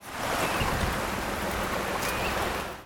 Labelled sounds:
Common Ringed Plover (Charadrius hiaticula)
- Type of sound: call
- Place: Cassano allo Ionio, Provincia di Cosenza, Calabria, Italy
- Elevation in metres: 0
- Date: 2020-08-19 10:07